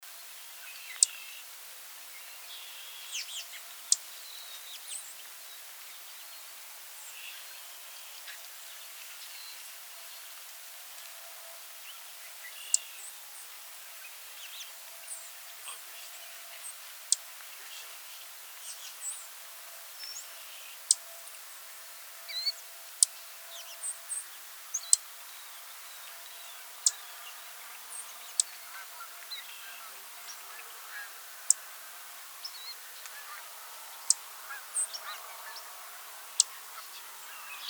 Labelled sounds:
LeConte's Sparrow (Ammospiza leconteii)
- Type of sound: call
- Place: Afton Forest Preserve, DeKalb County, Illinois, United States
- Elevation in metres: 260
- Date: 2016-10-28 08:14